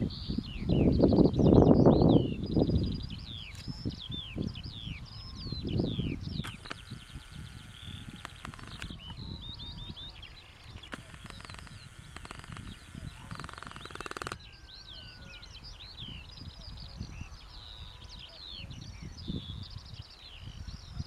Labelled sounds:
Eurasian Skylark (Alauda arvensis)